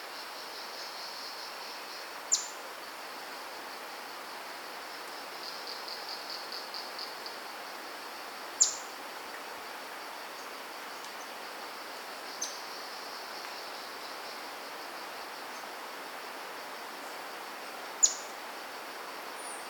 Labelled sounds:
Flavescent Flycatcher (Myiophobus flavicans)
- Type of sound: call
- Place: Cosanga, Quijos, Provincia de Napo, Ecuador
- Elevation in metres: 2300
- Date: 2019-11-04 00:00